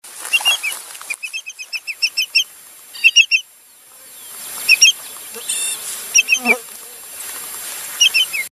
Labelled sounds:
Lesser Yellowlegs (Tringa flavipes)
- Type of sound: alarm call
- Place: Wetland El Yali, Las Salinas Quinta Region, Chile
- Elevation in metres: 20
- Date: 2007-09-15 11:00
- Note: chilean name : Pitotoy Chico